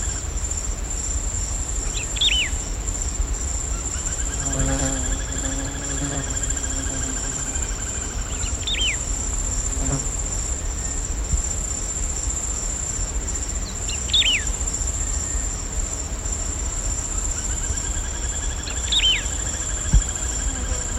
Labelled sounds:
Wedge-tailed Grass Finch (Emberizoides herbicola)
- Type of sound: song